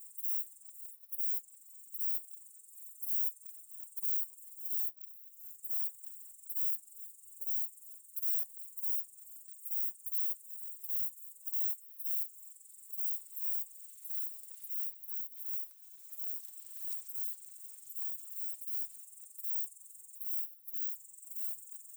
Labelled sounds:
Alpine Saddle-backed Bush-cricket (Ephippiger terrestris)
- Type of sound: calling song
- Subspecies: bormansi
- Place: Arrondissement de Nice (near La Brigue), Alpes-Maritimes, Provence-Alpes-Côte d'Azur, France
- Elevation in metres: 1500
- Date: 2023-08-23 23:00